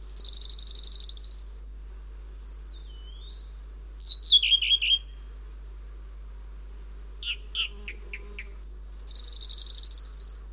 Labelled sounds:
Firethroat (Calliope pectardens)
- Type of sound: song